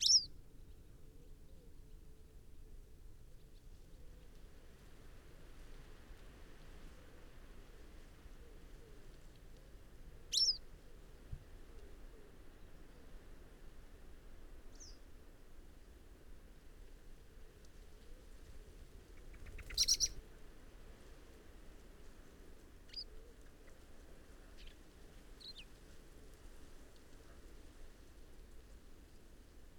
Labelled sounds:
Western Yellow Wagtail (Motacilla flava)